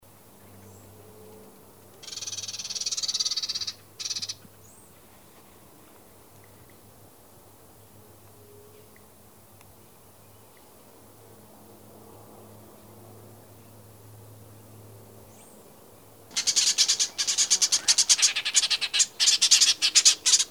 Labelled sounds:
Boucard's Wren (Campylorhynchus jocosus)
- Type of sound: call, song
- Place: Oaxaca, El Yagul Ruins, Mexico
- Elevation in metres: 1675
- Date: 2007-03-02 10:00
- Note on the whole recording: Response to playback from group of six birds foraging in deciduous scrub dominated by cactus. About 1-4m up